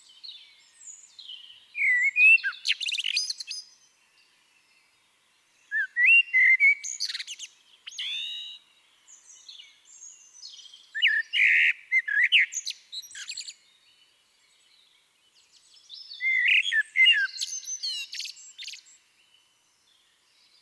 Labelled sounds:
Common Blackbird (Turdus merula)
- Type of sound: song